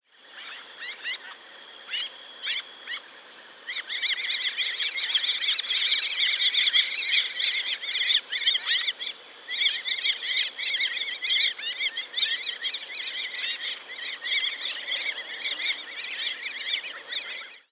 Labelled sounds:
White-breasted Woodswallow (Artamus leucorynchus)
- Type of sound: call
- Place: Mount Wood Homestead area, Sturt NP, New South Wales, Australia
- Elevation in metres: 130
- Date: 2020-08-27 16:30